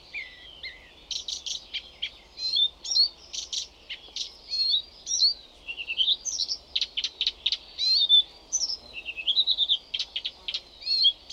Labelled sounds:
Blyth's Reed Warbler (Acrocephalus dumetorum)
- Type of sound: song